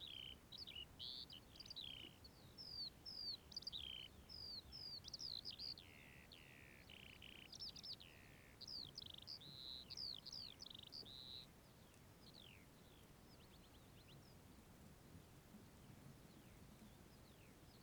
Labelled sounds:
Eurasian Skylark (Alauda arvensis)
- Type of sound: song